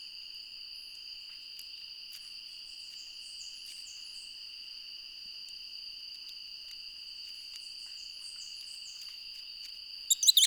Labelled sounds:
Wedge-billed Woodcreeper (Glyphorynchus spirurus)
- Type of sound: song